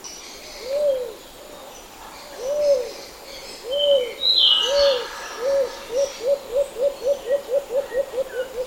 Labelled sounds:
Rose-crowned Fruit Dove (Ptilinopus regina)
- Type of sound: song
- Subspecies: xanthogaster
- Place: Babar, Maluku, Indonesia
- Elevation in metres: 50
- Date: 2014-10-18 10:30